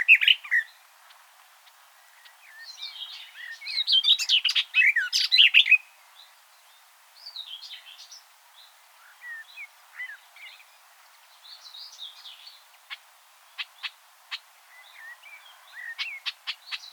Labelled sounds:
Garden Warbler (Sylvia borin)